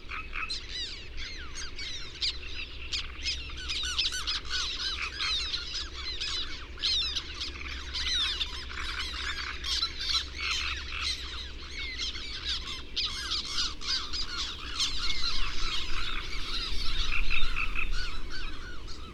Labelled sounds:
Black Tern (Chlidonias niger)